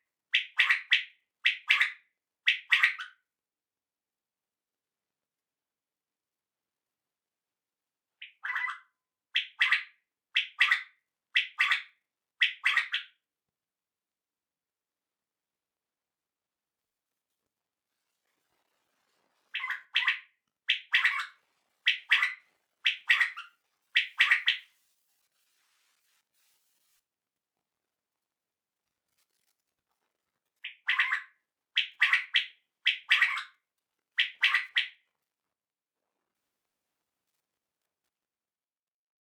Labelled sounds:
Common Quail (Coturnix coturnix)
- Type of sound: song